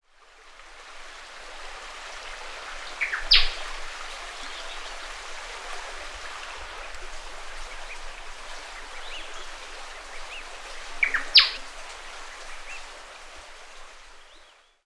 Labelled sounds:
Buff-sided Robin (Poecilodryas cerviniventris)
- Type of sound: song
- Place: Kakadu, West Arnhem Shire, Northern Territory, Australia
- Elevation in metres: 50
- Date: 2014-07-13 10:30